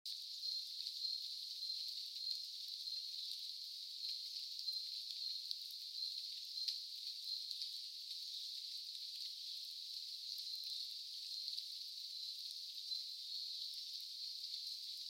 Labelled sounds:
Little Pied Flycatcher (Ficedula westermanni)
- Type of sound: call, subsong
- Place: Bukit Fraser, Raub, Pahang, Malaysia
- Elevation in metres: 1300
- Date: 2022-12-12 10:30